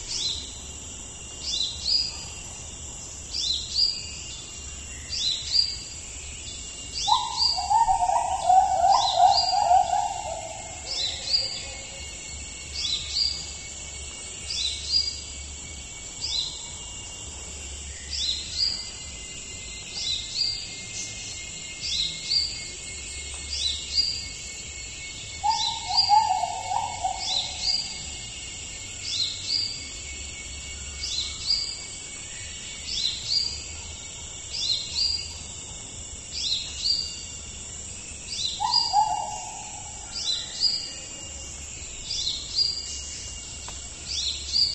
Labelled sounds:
Brown-throated Sunbird (Anthreptes malacensis)